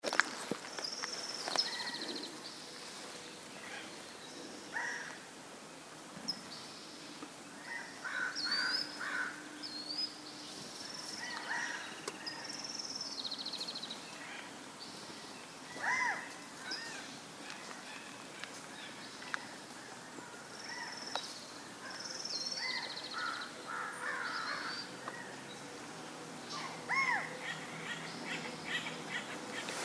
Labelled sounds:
California Quail (Callipepla californica)
- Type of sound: call
- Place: Pinnacles National Park, San Benito County, California, United States
- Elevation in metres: 480
- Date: 2019-05-21 09:00